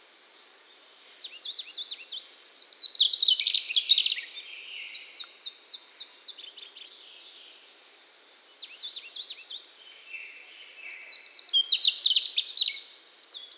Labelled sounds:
Mugimaki Flycatcher (Ficedula mugimaki)
- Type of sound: call, song
- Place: Murino, Slyudyansky District, Irkutskaya oblast', Russian Federation
- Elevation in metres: 460
- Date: 2019-06-19 14:00